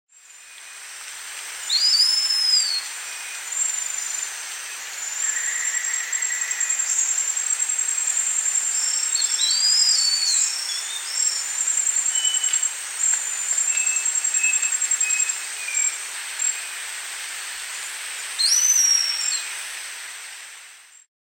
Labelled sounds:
Red-capped Manakin (Ceratopipra mentalis)
- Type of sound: begging call
- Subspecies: minor
- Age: juvenile
- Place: Esmeraldas: Corriente Grande, Río Guaduero, Ecuador
- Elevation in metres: 250
- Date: 2001-04-29